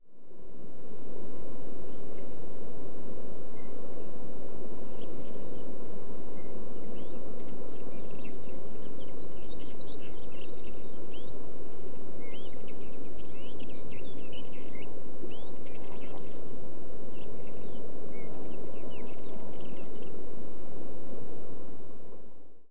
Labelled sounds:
Northern Wheatear (Oenanthe oenanthe)
- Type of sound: nocturnal flight call
- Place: Landsort, Nynäshamn Municipality, Stockholms län, Sweden
- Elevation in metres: 10
- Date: 2022-04-27 23:00